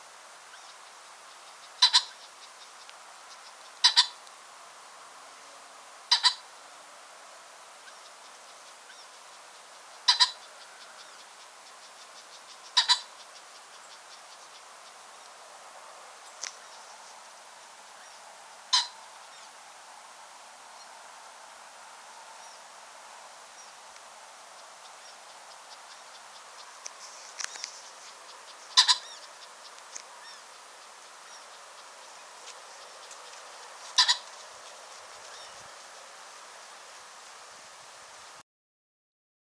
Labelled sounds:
Common Pheasant (Phasianus colchicus)